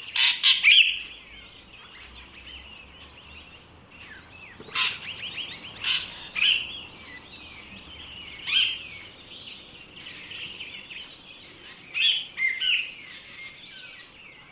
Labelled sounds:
Fork-tailed Drongo (Dicrurus adsimilis)
- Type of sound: call